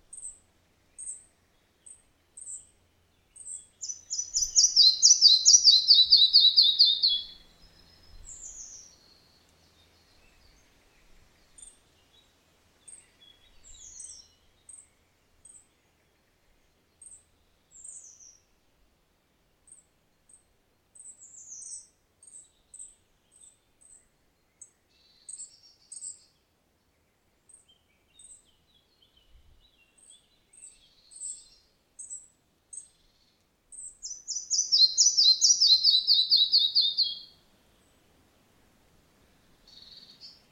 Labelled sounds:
Red-breasted Flycatcher (Ficedula parva)
- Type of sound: song